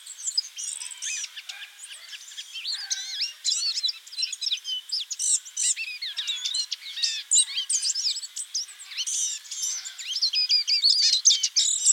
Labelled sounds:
Blue-grey Gnatcatcher (Polioptila caerulea)
- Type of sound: song